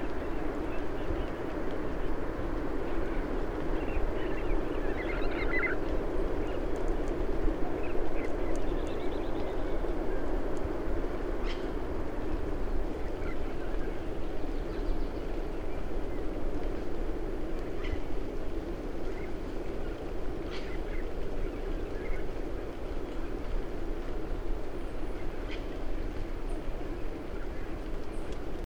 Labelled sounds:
Scaly-naped Amazon (Amazona mercenarius)
- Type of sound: call